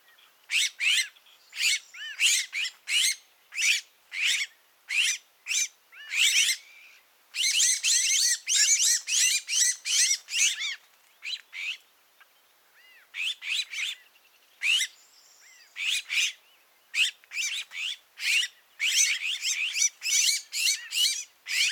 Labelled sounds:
Iberian Magpie (Cyanopica cooki)